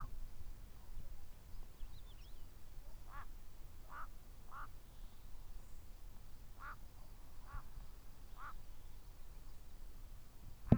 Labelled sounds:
Northern Raven (Corvus corax)
- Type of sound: call
- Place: Sagres, Vila do Bispo, Faro, Portugal
- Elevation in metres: 20
- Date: 2022-09-16 07:04